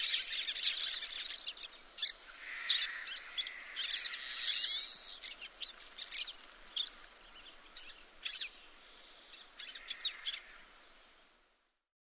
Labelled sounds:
Pine Siskin (Spinus pinus)
- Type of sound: call